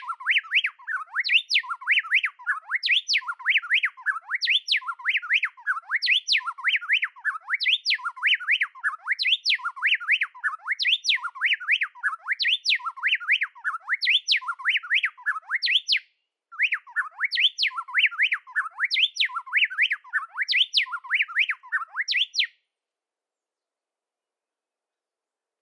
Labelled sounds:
Plain-tailed Wren (Pheugopedius euophrys)